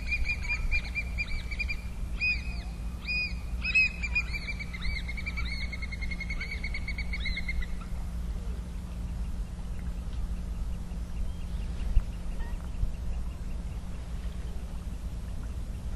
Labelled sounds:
Black Oystercatcher (Haematopus bachmani)
- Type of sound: call